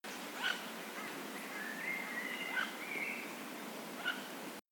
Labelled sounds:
Mandarin Duck (Aix galericulata)
- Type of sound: alarm call, flight call
- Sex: female
- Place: Buros, Pyrénées-Atlantiques, Nouvelle-Aquitaine, France
- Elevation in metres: 200
- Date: 2020-06-26 17:00
- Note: Confirmation by Jarek Matusiak